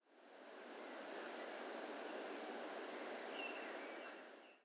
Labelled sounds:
Redwing (Turdus iliacus)
- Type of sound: flight call, nocturnal flight call
- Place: Tychy Hetmańska (near Tychy), Tychy, śląskie, Poland
- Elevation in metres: 260
- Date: 2020-04-10 03:17
- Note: Nocturnal recording in the city, high pass filter 300 Hz, 48 dB, ZOOM H1n